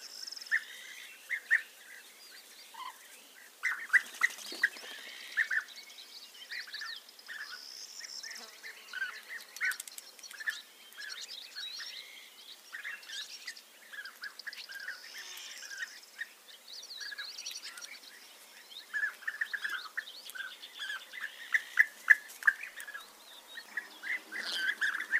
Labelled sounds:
European Bee-eater (Merops apiaster)